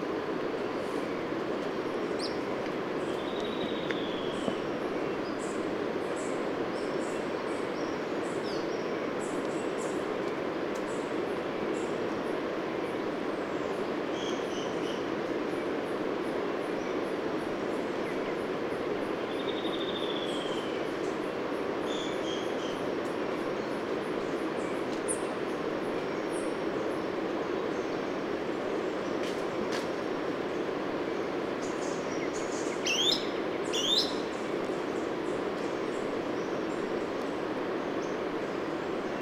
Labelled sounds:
Zimmer's Flatbill (Tolmomyias assimilis)
- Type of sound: song